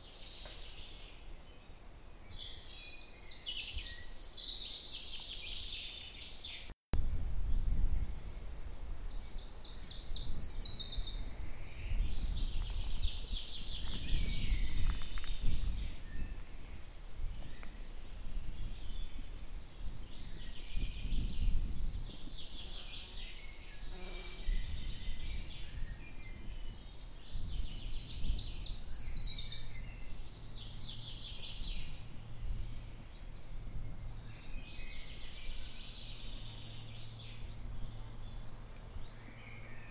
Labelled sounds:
Iberian Chiffchaff (Phylloscopus ibericus)
- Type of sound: song